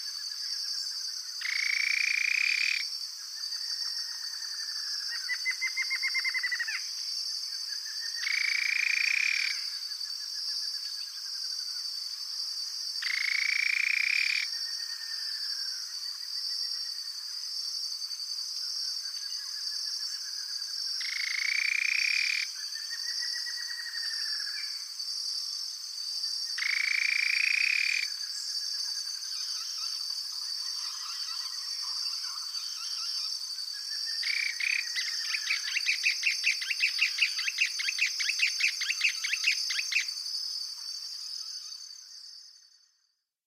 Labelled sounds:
Yellow Tyrannulet (Capsiempis flaveola)
- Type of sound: call, song
- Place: Reserva Ecológica de Guapi Açu (REGUA), RJ, Brazil
- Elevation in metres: 30
- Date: 2015-09-12 09:30